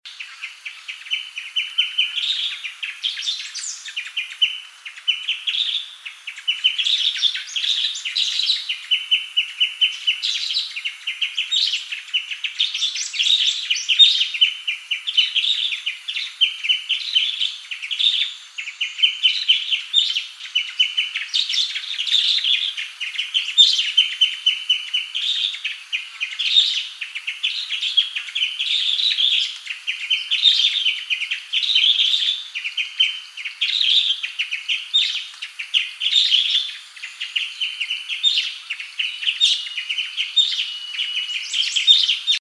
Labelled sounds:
Malagasy Bulbul (Hypsipetes madagascariensis)
- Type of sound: call
- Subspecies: madagascariensis
- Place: Masoala National Park, Madagascar
- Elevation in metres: 20
- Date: 2012-10-28